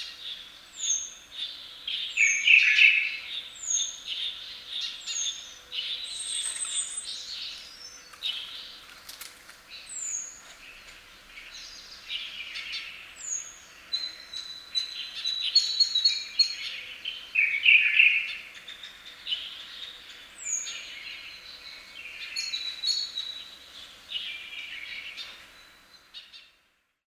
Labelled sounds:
Chinese Blackbird (Turdus mandarinus)
- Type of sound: call